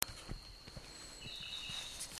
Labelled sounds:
White-breasted Wood Wren (Henicorhina leucosticta)
- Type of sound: song
- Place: Santa Cecilia, Serrania de San Lucas, Colombia
- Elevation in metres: 1550
- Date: 2010-01-07 06:30
- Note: In primary forest. Species confirmed at this locality with mist-net captures. Same bird as in previous recording